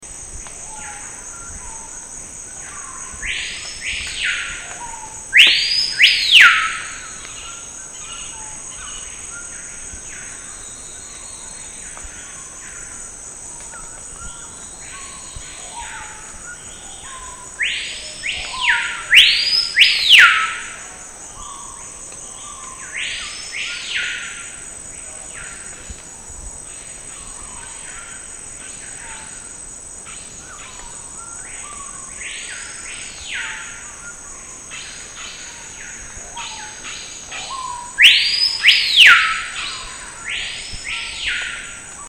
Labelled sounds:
Screaming Piha (Lipaugus vociferans)
- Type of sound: song
- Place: Machadinho d'Oeste, Rondônia, Brazil
- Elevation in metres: 90
- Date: 2014-02-08 11:00